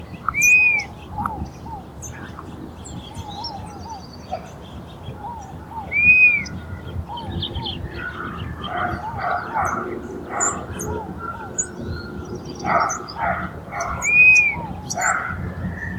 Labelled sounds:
Dusky-capped Flycatcher (Myiarchus tuberculifer)
- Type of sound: call
- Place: Parque Estatal Cerro Punhuato, Mexico
- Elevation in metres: 2200
- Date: 2012-04-07 11:00
- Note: Habitat: Subtropical Dry Shrubland